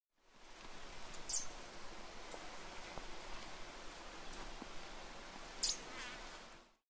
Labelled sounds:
Pink-headed Warbler (Cardellina versicolor)
- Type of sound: call
- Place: Vega del Volcan, San Marcos, Guatemala
- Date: 2024-02-14 15:00